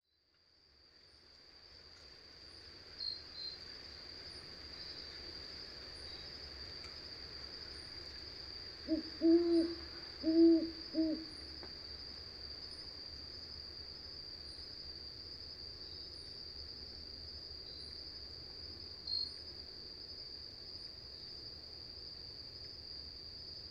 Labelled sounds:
Great Horned Owl (Bubo virginianus)
- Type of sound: call
- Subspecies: virginianus
- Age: adult
- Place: Skidaway Island, Chatham County, GA USA, United States
- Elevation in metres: 4
- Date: 2022-05-08 21:30
- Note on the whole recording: Intervals between vocalizations are essentially correct except for artifacts which have been removed. Normalized to -18 since the call is not loud anyway